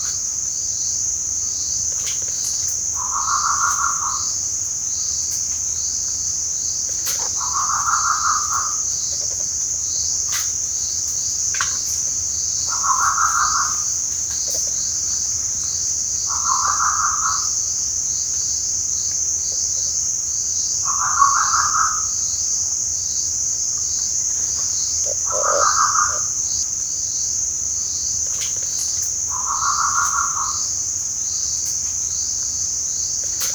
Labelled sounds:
Grey Peacock-Pheasant (Polyplectron bicalcaratum)
- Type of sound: call
- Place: Bát Mọt, Thường Xuân District, Thanh Hoa, Vietnam
- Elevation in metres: 1100
- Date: 2023-03-10 12:04